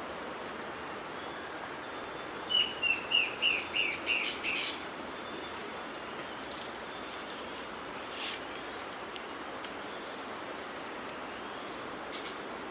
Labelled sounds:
Peruvian Warbling Antbird (Hypocnemis peruviana)
- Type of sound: song